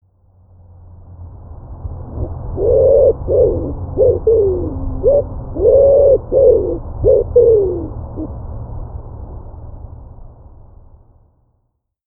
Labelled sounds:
Common Wood Pigeon (Columba palumbus)
- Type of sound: call
- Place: Sa Cabaneta, Illes Balears, Spain
- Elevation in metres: 90
- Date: 2020-05-17 09:03
- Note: Lo-pass filtered. Calls once